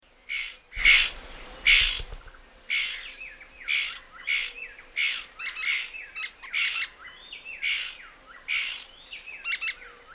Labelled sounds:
Rusty-backed Spinetail (Cranioleuca vulpina)
- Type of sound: call, duet, song, subsong
- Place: Remanso, Baures, Itenez, Beni Department, Bolivia
- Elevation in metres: 160
- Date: 2019-12-20 06:17
- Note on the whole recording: Birds, maybe Rusty-backed Spinetails were in dense bamboo on river side